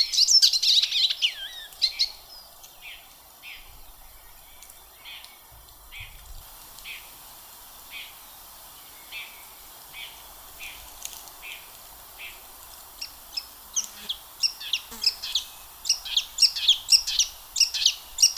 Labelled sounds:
Icterine Warbler (Hippolais icterina)
- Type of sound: song